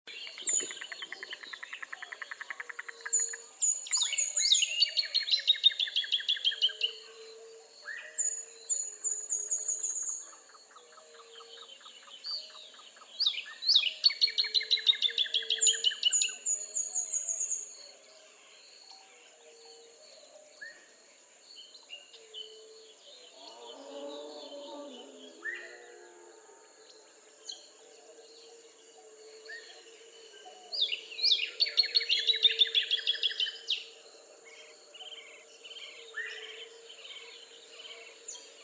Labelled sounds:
Yellow-billed Cuckoo (Coccyzus americanus)
- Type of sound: call
- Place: Arroyo Mentidero y Rio Cuchujaqui, Sonora, Mexico
- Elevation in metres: 200
- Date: 2019-07-28 06:09
- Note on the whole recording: two birds calling at the start, with the loudest the third call at 1:08; not seen; interval altered at 1:21, after which a very distant call and then after 2:31 a somewhat louder long call; shortened again at 2:42 and two more distant calls; a.k.a. C. a. occidentalis